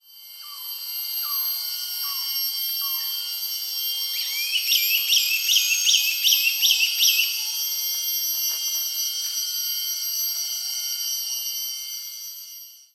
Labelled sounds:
Dusky Broadbill (Corydon sumatranus)
- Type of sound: song
- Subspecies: sumatranus
- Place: Johor, Panti Forest Reserve, Malaysia
- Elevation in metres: 10
- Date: 2019-08-03 09:00